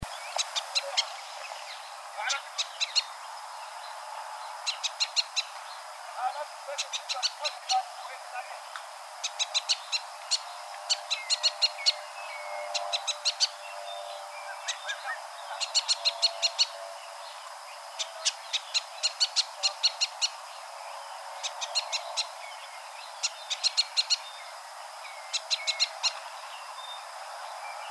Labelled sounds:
Golden-winged Sunbird (Drepanorhynchus reichenowi)
- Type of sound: call
- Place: Babati, Arusha, Tanzania
- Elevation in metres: 950
- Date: 2011-11-19 08:25
- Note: Non-breeding male calling